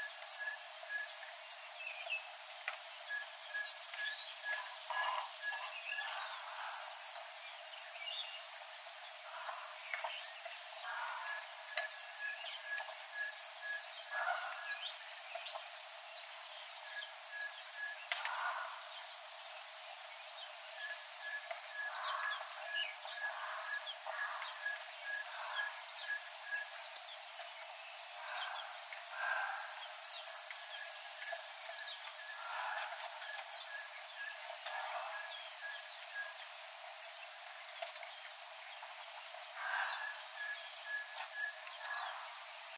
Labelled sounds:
Cape Batis (Batis capensis)
- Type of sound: call